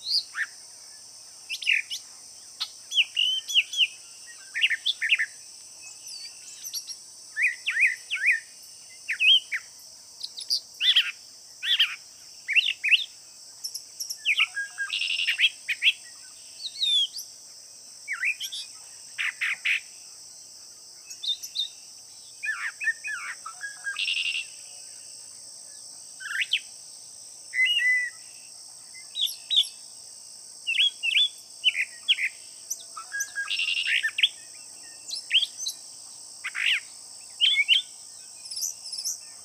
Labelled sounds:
Brown Thrasher (Toxostoma rufum)
- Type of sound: song